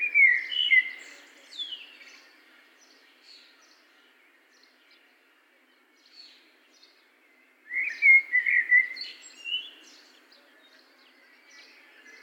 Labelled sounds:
Common Blackbird (Turdus merula)
- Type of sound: song